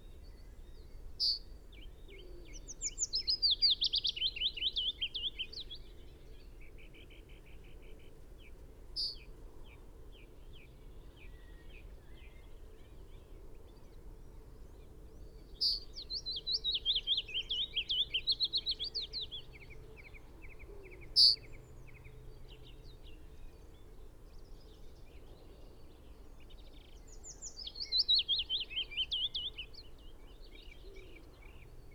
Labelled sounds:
Willow Warbler (Phylloscopus trochilus)
- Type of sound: song
- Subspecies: trochilus
- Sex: male
- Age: adult
- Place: Ryedale District (near West Lutton), North Yorkshire, England, United Kingdom
- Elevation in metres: 90
- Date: 2022-05-18 07:30